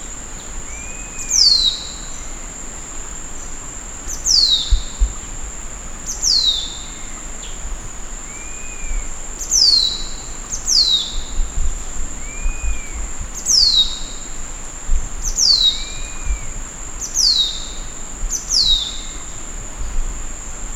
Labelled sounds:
White-throated Shrike-Tanager (Lanio leucothorax)
- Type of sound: song